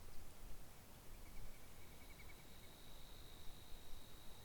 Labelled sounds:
Little Grebe (Tachybaptus ruficollis)
- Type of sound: call
- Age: adult
- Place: Arrondissement d'Abbeville (near Noyelles-sur-Mer), Somme, Hauts-de-France, France
- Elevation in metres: 10
- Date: 2021-06-21 01:11